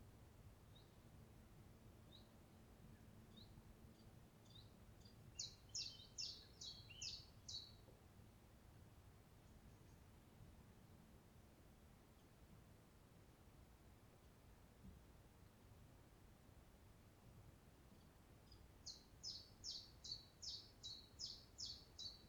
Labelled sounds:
Common Chiffchaff (Phylloscopus collybita)